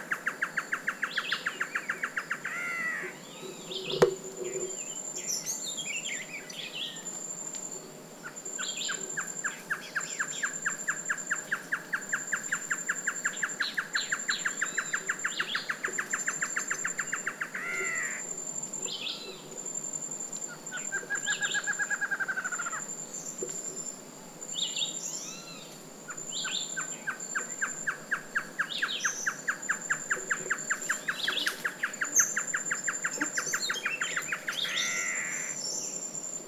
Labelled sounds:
Great Antshrike (Taraba major)
- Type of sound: song